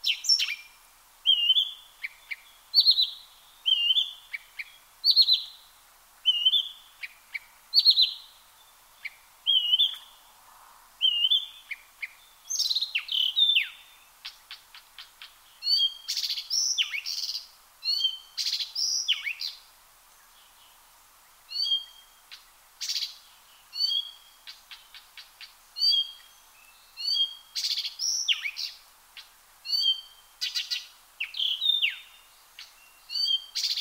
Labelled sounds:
Blyth's Reed Warbler (Acrocephalus dumetorum)